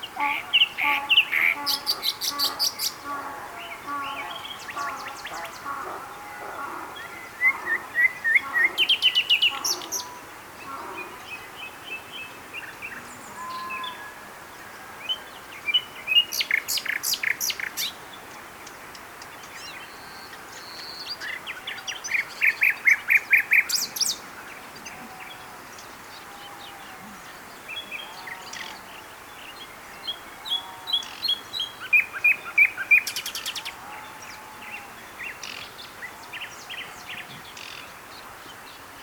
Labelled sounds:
Common Nightingale (Luscinia megarhynchos)